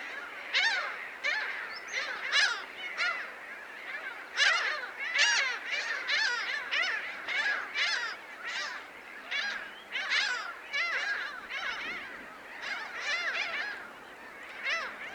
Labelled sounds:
Mediterranean Gull (Ichthyaetus melanocephalus)
- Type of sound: flight call